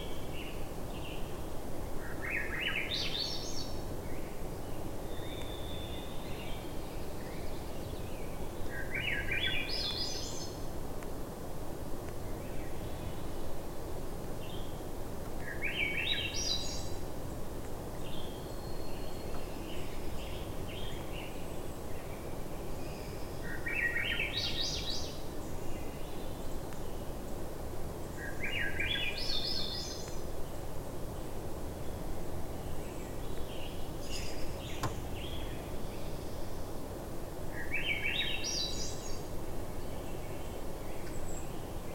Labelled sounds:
Swainson's Thrush (Catharus ustulatus)
- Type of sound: song